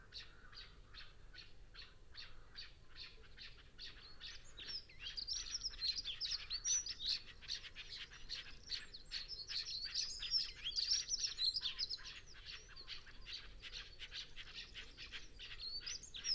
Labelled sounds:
Red-legged Partridge (Alectoris rufa)
- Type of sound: call
- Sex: male
- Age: adult
- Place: Ryedale District, (near Helperthorpe), North Yorkshire, England, United Kingdom
- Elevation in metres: 80
- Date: 2021-03-06 07:21
- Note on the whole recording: Red-legged partridge call ... territorial call ... dpa 4060s in parabolic to MixPre3 ... not edited ... background noise